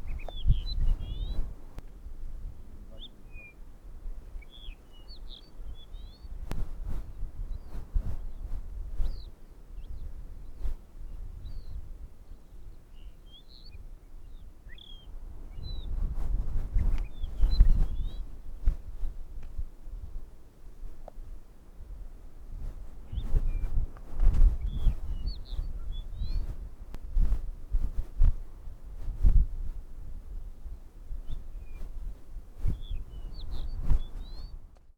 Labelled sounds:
Dupont's Lark (Chersophilus duponti)
- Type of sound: song